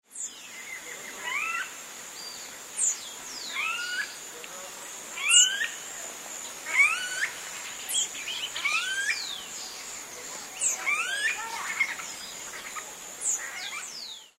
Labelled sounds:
Smooth-billed Ani (Crotophaga ani)
- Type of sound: begging call
- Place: PRN Barbas-Bremen // Circuito Turistico Sur Oriente, Pereira, Risaralda, Colombia
- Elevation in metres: 2000
- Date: 2019-02-12 10:00